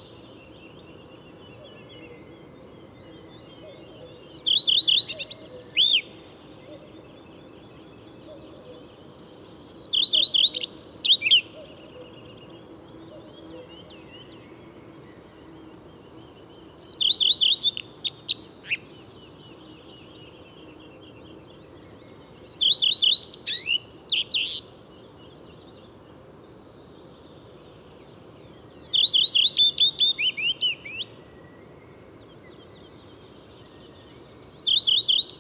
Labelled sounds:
Common Redstart (Phoenicurus phoenicurus)
- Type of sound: song